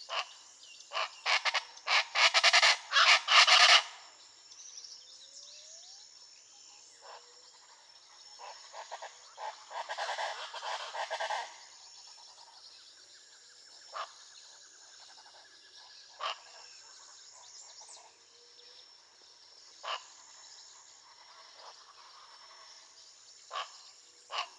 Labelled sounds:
Colombian Chachalaca (Ortalis columbiana)
- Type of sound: song